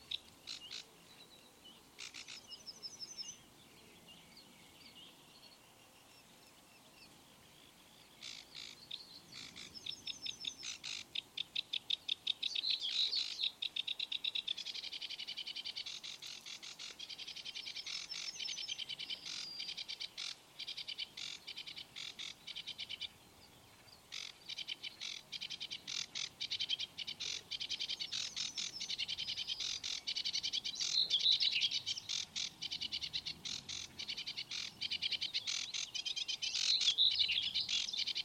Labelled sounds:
Common Whitethroat (Curruca communis)
- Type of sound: song